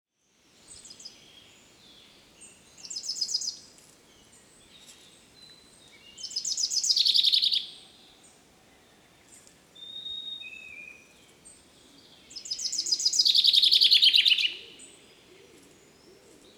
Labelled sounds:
Common Chaffinch (Fringilla coelebs)
- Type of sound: song
- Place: Pidhirne, Irshavs'kyi district, Zakarpattia Oblast, Ukraine
- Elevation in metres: 850
- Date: 2023-05-05 09:40